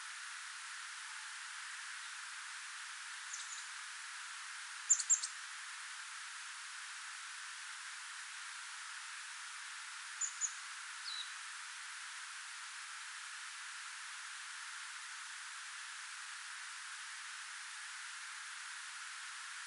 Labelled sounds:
Coal Tit (Periparus ater)
- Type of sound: call